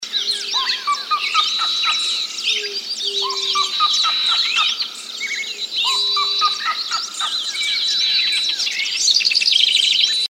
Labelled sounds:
Black-legged Seriema (Chunga burmeisteri)
- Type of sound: song
- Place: 3km southeast of Palomitas, Salta, Argentina
- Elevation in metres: 900
- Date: 2006-12-12 06:21
- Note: Unfortunately I only caught the end of a long series